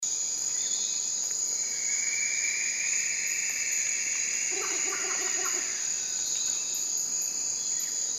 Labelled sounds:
Cinnamon-throated Woodcreeper (Dendrexetastes rufigula)
- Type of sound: song
- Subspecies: rufigula
- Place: Almeirim/Pará, Brazil
- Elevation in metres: 80
- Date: 2011-07-20 06:00